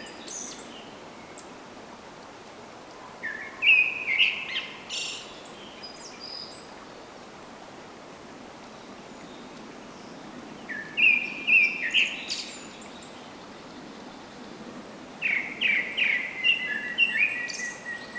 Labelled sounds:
Grey-backed Thrush (Turdus hortulorum)